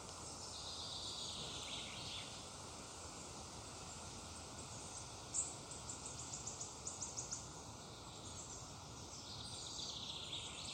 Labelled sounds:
Wood Warbler (Phylloscopus sibilatrix)
- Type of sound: song